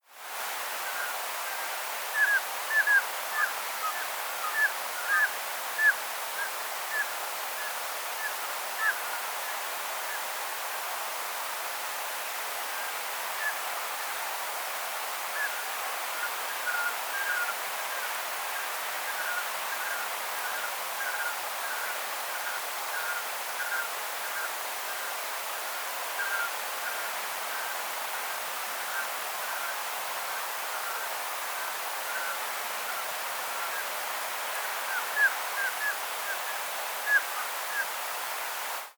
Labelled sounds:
Common Scoter (Melanitta nigra)
- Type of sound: nocturnal flight call
- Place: Nordfriesland (near List), Schleswig-Holstein, Germany
- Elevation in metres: 10
- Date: 2021-10-12 21:00